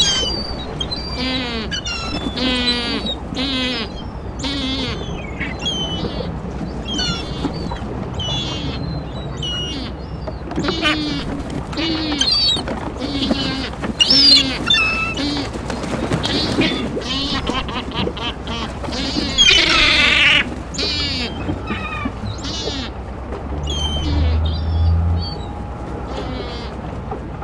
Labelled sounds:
Caspian Gull (Larus cachinnans)
- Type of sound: call